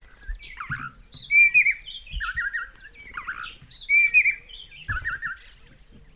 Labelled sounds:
Spotted Palm Thrush (Cichladusa guttata)
- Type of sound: song
- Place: Lake Natron Tented Camp, Tanzania
- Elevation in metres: 600
- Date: 2017-02-17 06:50